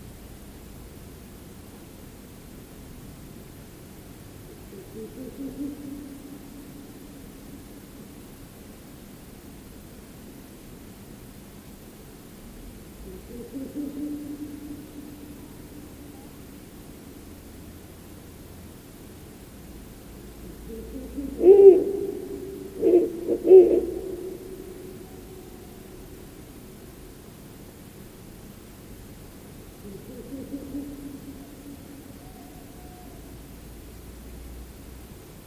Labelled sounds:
Ural Owl (Strix uralensis)
- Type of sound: song